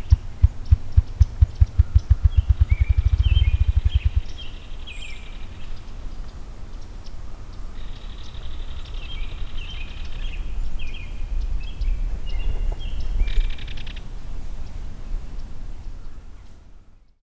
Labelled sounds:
Ruffed Grouse (Bonasa umbellus)
- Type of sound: drumming